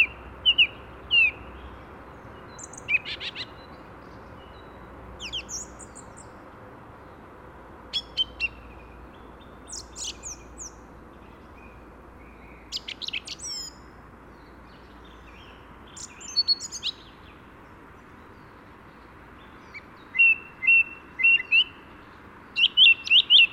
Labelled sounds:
Song Thrush (Turdus philomelos)
- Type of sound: song